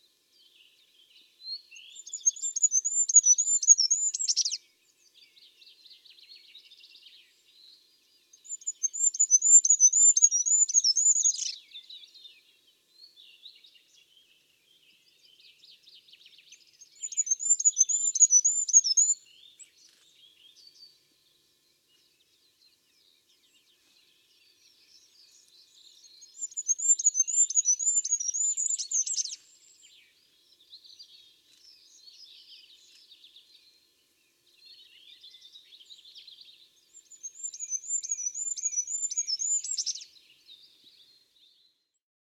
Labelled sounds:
Goldcrest (Regulus regulus)
- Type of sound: song